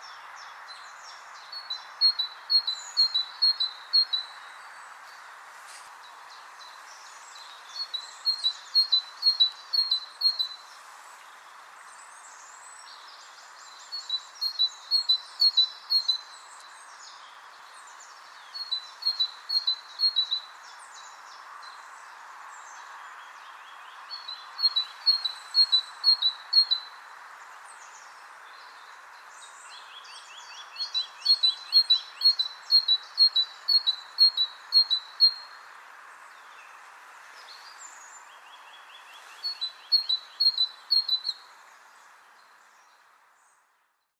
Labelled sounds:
Great Tit (Parus major)
- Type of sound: song